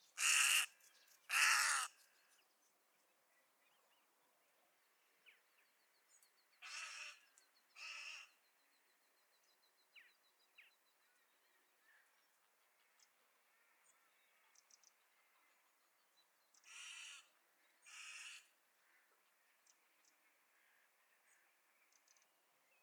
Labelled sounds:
Little Egret (Egretta garzetta)
- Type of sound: call